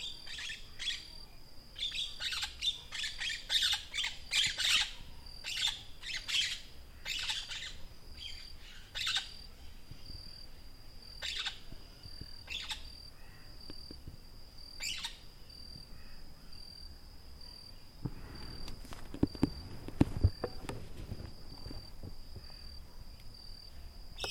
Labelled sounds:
Red-billed Parrot (Pionus sordidus)